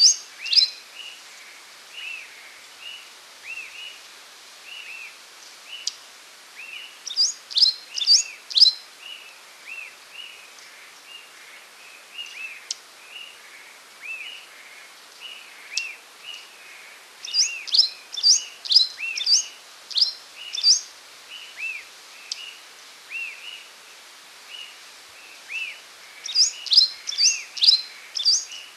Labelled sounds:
Patagonian Sierra Finch (Phrygilus patagonicus)